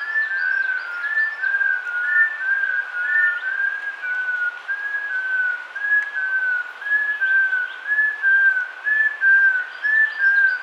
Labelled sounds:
Barred Long-tailed Cuckoo (Cercococcyx montanus)
- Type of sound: song